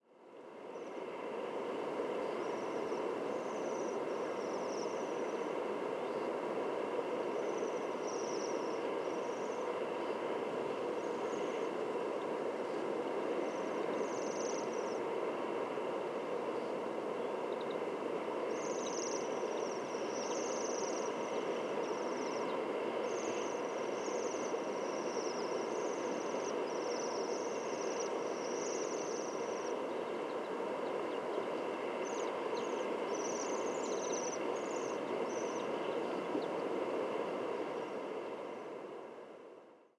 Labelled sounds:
Bohemian Waxwing (Bombycilla garrulus)
- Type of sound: call, flight call
- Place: Landsort, Nynäshamn Municipality, Stockholms län, Sweden
- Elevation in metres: 10
- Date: 2023-11-10 11:30